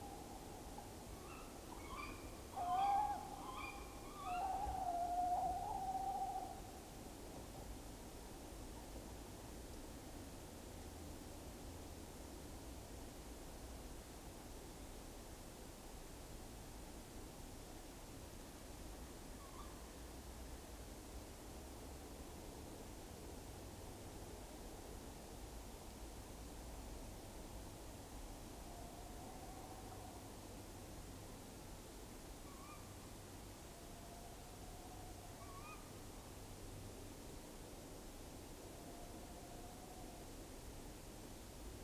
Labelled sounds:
Tawny Owl (Strix aluco)